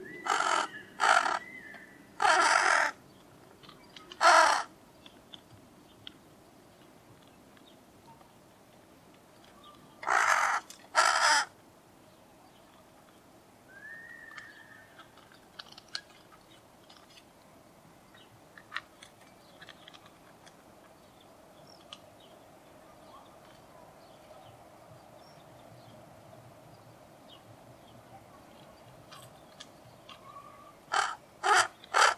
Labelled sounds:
Hooded Crow (Corvus cornix)
- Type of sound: call, subsong
- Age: juvenile
- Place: Berlin-Kreuzberg, Germany
- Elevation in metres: 40
- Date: 2022-06-23 09:30
- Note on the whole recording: A fledged juvenile Hooded crow (Corvus cornix / age: seven to eight weeks) explores the feeding ground. It is evident that it is still learning to caw and its utterances still lack the structures adult crows apply to communicate. Urban enviroment with basswood, maple, and plane trees and various bushes nearby. Roof area with gravel. Clear sky, light sw wind, ca. 21°C. Recorded with a small, hidden recorder set to continuous recording with ALC. Moderate NR, amplification and HPF applied